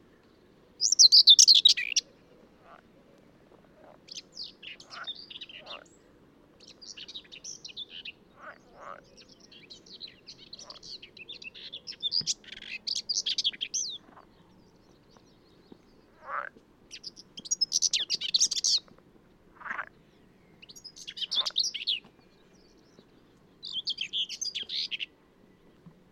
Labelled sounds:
Common Whitethroat (Curruca communis)
- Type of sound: song
- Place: Wageningen, Wageningen, Gelderland, Netherlands
- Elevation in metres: 0
- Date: 2017-06-04 07:00